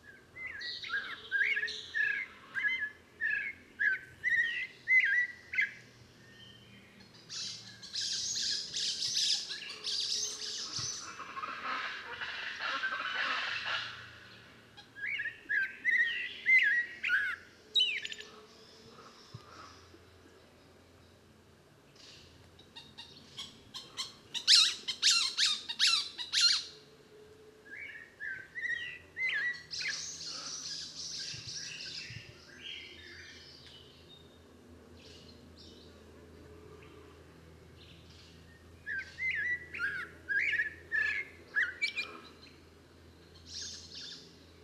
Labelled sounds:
Sulphur-bellied Flycatcher (Myiodynastes luteiventris)
- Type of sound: call